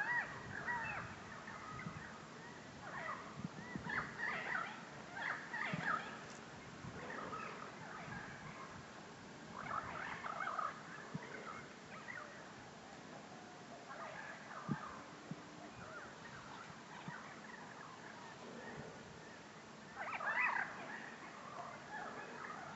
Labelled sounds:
Cuban Crow (Corvus nasicus)
- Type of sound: call